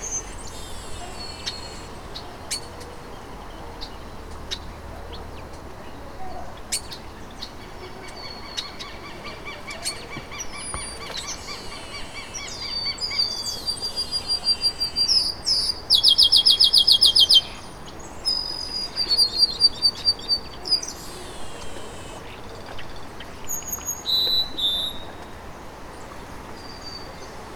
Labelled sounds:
Chestnut-capped Blackbird (Chrysomus ruficapillus)